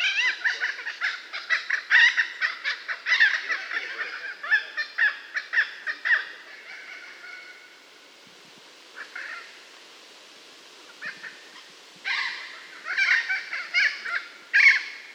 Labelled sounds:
Thick-billed Parrot (Rhynchopsitta pachyrhyncha)
- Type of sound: call